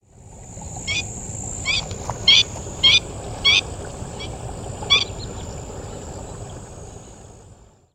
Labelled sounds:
Black-winged Stilt (Himantopus himantopus)
- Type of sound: alarm call, song
- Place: Lignana, Provincia di Vercelli, Piemonte, Italy
- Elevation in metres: 140
- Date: 2021-07-04 11:58